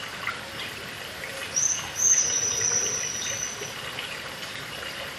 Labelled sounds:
Tropical Kingbird (Tyrannus melancholicus)
- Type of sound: song
- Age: adult
- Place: Parque Estadual Altamiro de Moura Pacheco, Goianápolis, Goiás, Brazil
- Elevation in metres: 800
- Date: 2022-08-13 12:34